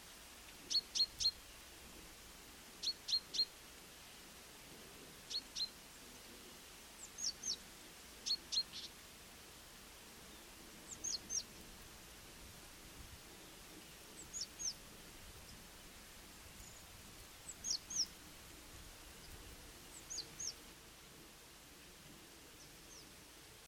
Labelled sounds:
Great Tit (Parus major)
- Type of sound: call